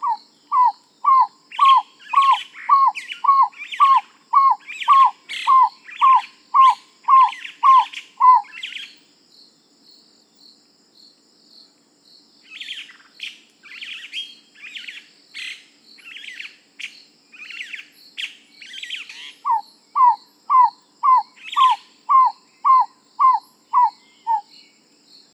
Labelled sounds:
African Barred Owlet (Glaucidium capense)
- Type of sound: song